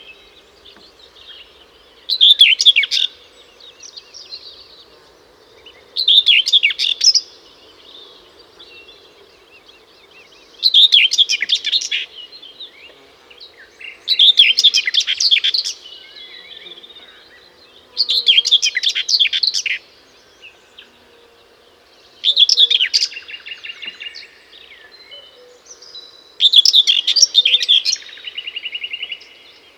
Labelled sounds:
Common Whitethroat (Curruca communis)
- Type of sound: call, song
- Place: Parc naturel régional du Luberon (near Lagarde-d'Apt), Vaucluse, Provence-Alpes-Côte d'Azur, France
- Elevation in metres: 1000
- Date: 2021-06-15 22:30